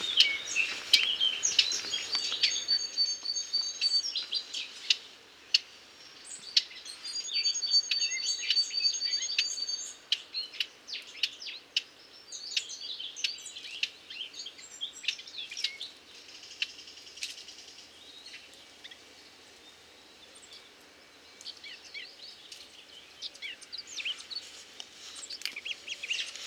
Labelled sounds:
Eurasian Blackcap (Sylvia atricapilla)
- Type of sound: call, flight call, song, subsong
- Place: Arrondissement de Montpellier (near Sète), Hérault, Occitanie, France
- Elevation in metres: 50
- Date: 2023-04-20 08:00